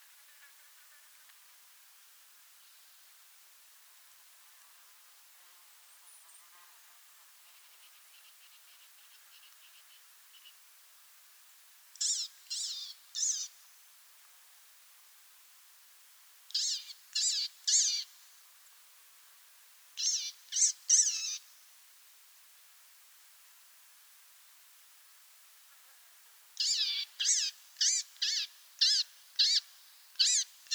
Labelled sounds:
Blue-grey Gnatcatcher (Polioptila caerulea)